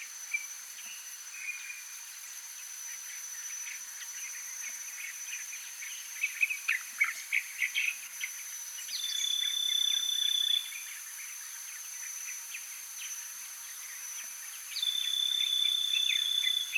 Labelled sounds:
Chestnut-throated Apalis (Apalis porphyrolaema)
- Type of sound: song